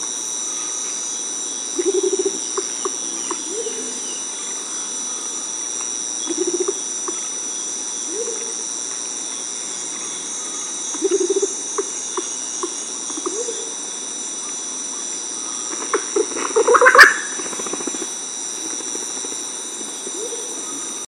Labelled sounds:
Amazonian Motmot (Momotus momota)